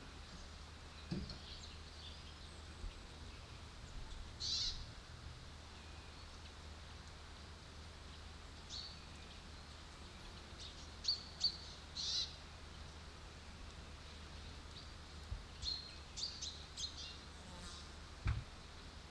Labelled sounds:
Brambling (Fringilla montifringilla)
- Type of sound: call